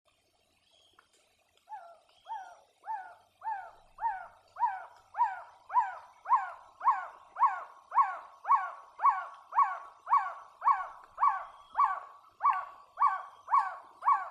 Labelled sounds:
Black-tailed Trogon (Trogon melanurus)
- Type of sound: song
- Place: Mata da Ozara, São Sebastião do Tocantins, Tocantins, Brazil
- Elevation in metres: 110
- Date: 2014-06-29 07:00